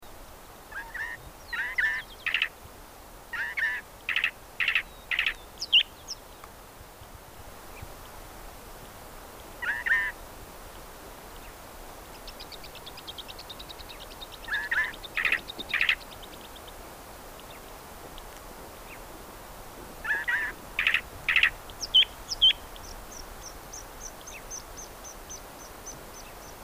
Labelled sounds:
Patagonian Mockingbird (Mimus patagonicus)
- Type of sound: song
- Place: Los Guidos, Chile
- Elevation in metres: 330
- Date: 2009-12-31 9:30